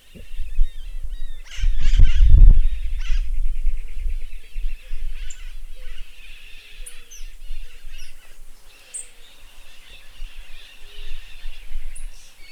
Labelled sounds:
Red-masked Parakeet (Psittacara erythrogenys)
- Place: Chongoyape (near Huaca Blanca), Chiclayo, Lambayeque, Peru
- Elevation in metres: 240
- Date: 2021-12-21 06:00